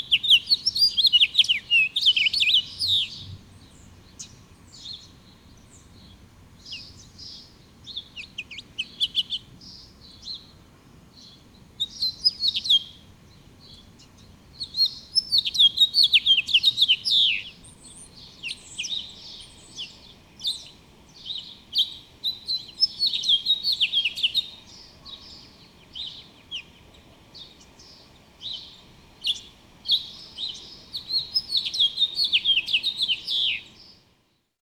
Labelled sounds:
House Finch (Haemorhous mexicanus)
- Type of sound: song